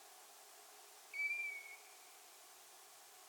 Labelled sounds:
European Golden Plover (Pluvialis apricaria)
- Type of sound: flight call, nocturnal flight call
- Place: Hov, Uppsala, Uppsala län, Sweden
- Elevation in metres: 30
- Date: 2023-05-08 03:41